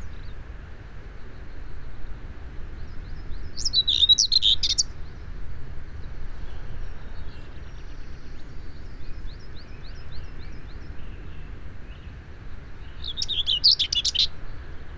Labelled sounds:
Common Whitethroat (Curruca communis)